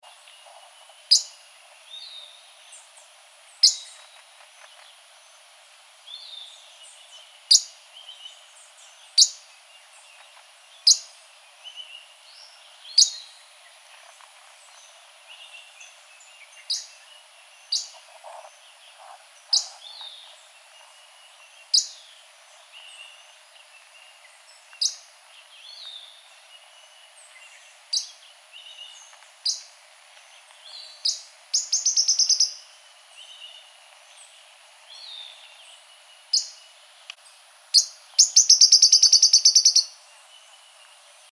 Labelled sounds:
Yellow-lored Tody-Flycatcher (Todirostrum poliocephalum)
- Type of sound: call, song
- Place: Reserva Ecológica dos Petroleiros, Tinguá, Nova Iguaçu, RJ, Brazil
- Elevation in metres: 100
- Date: 2012-12-17 16:30
- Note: Spontaneous call and song. Reserva Ecológica dos Petroleiros